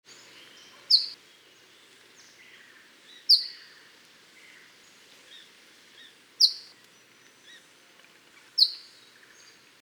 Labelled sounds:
New Holland Honeyeater (Phylidonyris novaehollandiae)
- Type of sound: call
- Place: Peter Murrell Conservation Area, Tas, Australia
- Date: 2012-01-02 11:13